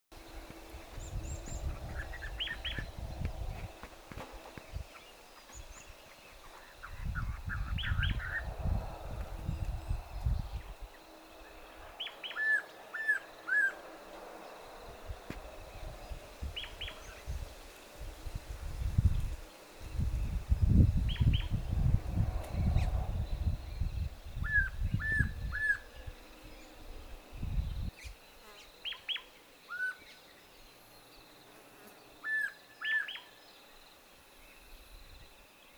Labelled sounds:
Common Scimitarbill (Rhinopomastus cyanomelas)
- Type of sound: call
- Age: adult
- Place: Armika along Vetriver, Wesselsbron, Free State, South Africa
- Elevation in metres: 1300
- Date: 2023-12-08 07:30